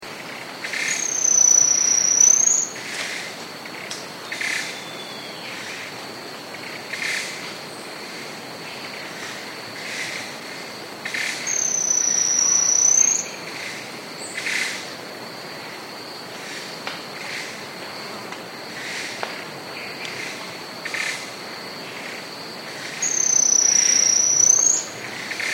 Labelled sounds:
Golden-crowned Spadebill (Platyrinchus coronatus)
- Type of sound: song
- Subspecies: coronatus
- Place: Chalalan; Madidi NP, La Paz, Bolivia
- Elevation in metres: 350
- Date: 1998-02-16 11:16